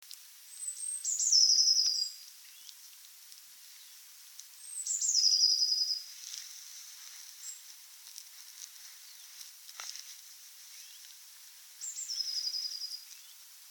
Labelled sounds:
Eurasian Blue Tit (Cyanistes caeruleus)
- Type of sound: song
- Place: Ruotila, Kouvola, Kymenlaakso, Finland
- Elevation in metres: 40
- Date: 2014-02-18 16:33